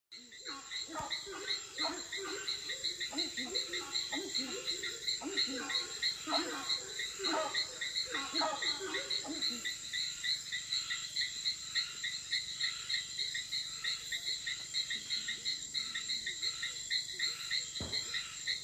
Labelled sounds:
Horned Screamer (Anhima cornuta)
- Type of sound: song
- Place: Palmeras, Puerto Nariño, Amazonas, Colombia
- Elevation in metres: 80
- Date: 2022-05-10 17:30